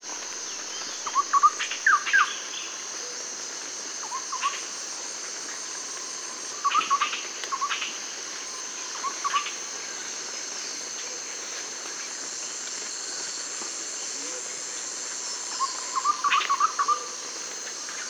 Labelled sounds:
Bold-striped Tit-Babbler (Mixornis bornensis)
- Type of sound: song
- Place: Borneo Rainforest Lodge, Danum Valley, Sabah, Borneo, Malaysia
- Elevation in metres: 150
- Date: 2013-12-25 06:51